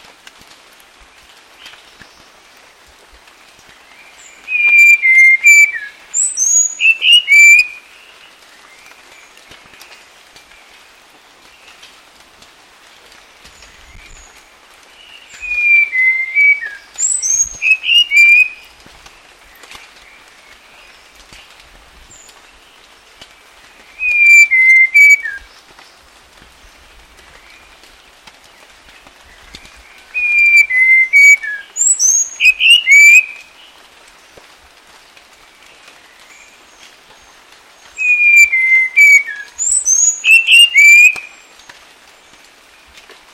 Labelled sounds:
Spot-winged Thrush (Geokichla spiloptera)
- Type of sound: song